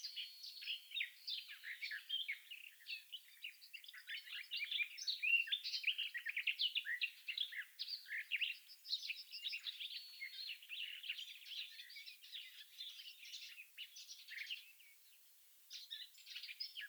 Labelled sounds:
Garden Warbler (Sylvia borin)
- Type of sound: song